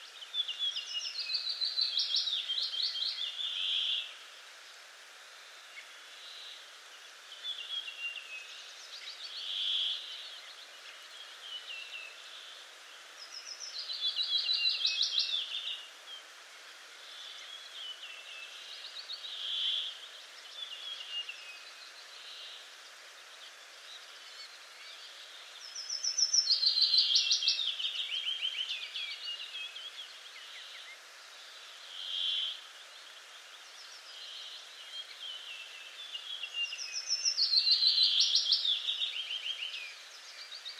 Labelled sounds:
Willow Warbler (Phylloscopus trochilus)
- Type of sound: song